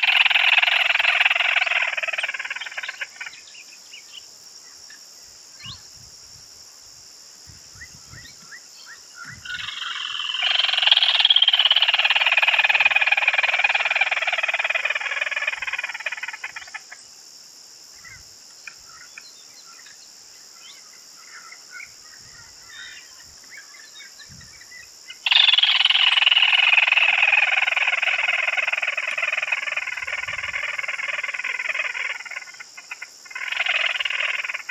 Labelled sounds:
Grey-breasted Crake (Laterallus exilis)
- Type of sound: song